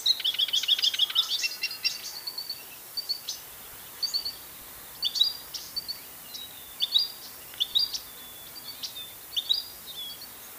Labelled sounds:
Lawrence's Goldfinch (Spinus lawrencei)